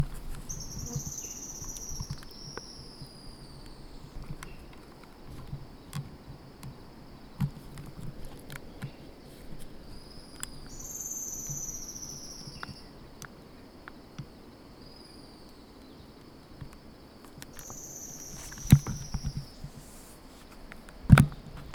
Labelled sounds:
Melanesian Thicketbird (Cincloramphus whitneyi)
- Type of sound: duet, song
- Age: adult, uncertain
- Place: Espiritu Santo (near Nokowula), Sanma Province, Vanuatu
- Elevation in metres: 1300
- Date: 2021-08-31 10:51
- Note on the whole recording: Two birds seen moving together through the undergrowth. Both singing. One was normal song, the other seemed immature or not fully developed